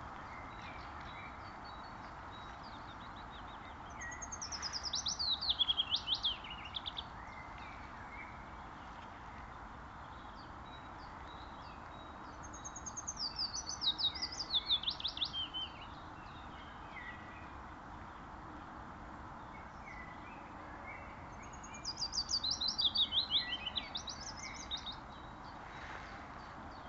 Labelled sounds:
Willow Warbler (Phylloscopus trochilus)
- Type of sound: song